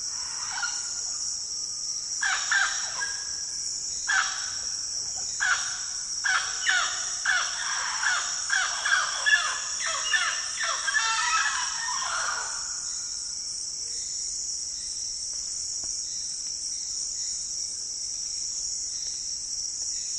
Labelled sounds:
Southern Mealy Amazon (Amazona farinosa)